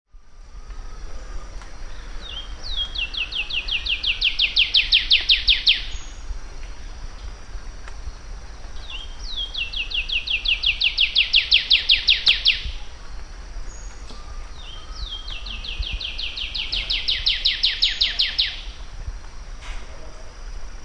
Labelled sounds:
Buff-rumped Warbler (Myiothlypis fulvicauda)
- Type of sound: song
- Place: Amazon Manu Lodge, Madre de Dios, Peru
- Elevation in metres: 260
- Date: 2010-08-08 05:55